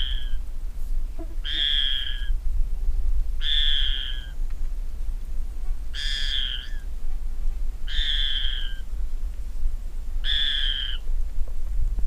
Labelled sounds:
Ocellated Crake (Micropygia schomburgkii)
- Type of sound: song